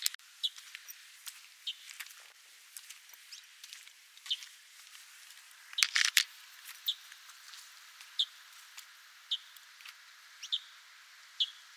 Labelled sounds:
Chalk-browed Mockingbird (Mimus saturninus)
- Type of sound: call
- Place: UCDB campus, Campo Grande, Mato Grosso do Sul, Brazil
- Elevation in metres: 650
- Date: 2017-04-09 09:40
- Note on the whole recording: Calling from open area of college campus in outskirts of urban city. Recording high-pass filtered